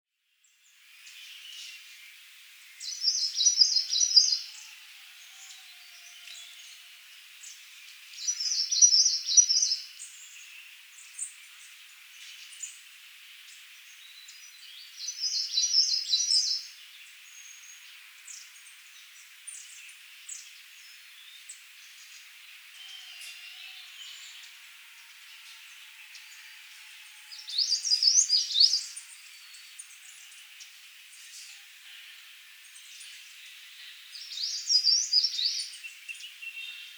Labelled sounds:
Davison's Leaf Warbler (Phylloscopus intensior)
- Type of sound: song
- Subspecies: muleyitensis
- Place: Heilongtan Park, Lijiang, Yunnan, China
- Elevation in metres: 2400
- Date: 2021-07-12 09:30